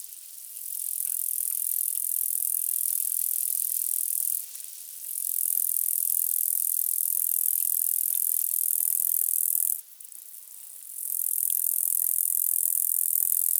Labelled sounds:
Heath Bushcricket (Gampsocleis glabra)
- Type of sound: calling song
- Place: Arrondissement de Florac (near Vebron), Lozère, Occitanie, France
- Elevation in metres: 1100
- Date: 2023-07-23 10:00